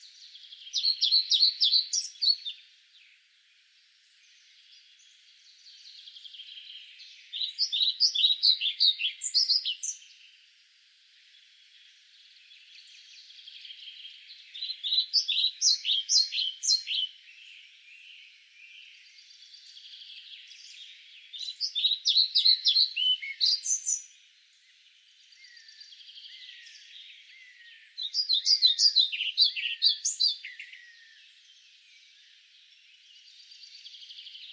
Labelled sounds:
European Pied Flycatcher (Ficedula hypoleuca)
- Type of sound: song